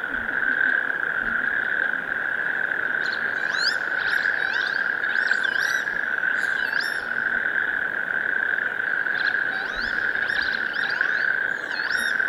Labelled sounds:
Natterjack Toad (Epidalea calamita)